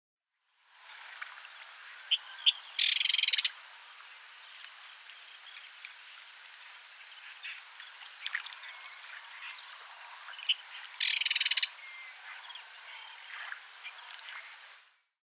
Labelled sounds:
Menetries's Warbler (Curruca mystacea)
- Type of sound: call
- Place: Barr al Hikman, Oman
- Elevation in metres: 0
- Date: 2012-12-07 07:00